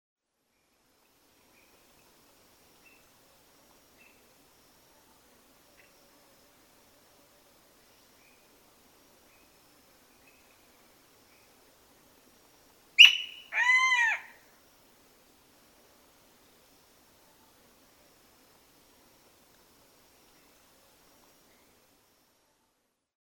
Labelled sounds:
Squirrel Cuckoo (Piaya cayana)
- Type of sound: song
- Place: Yacutinga Lodge, Andresito, Misiones, Argentina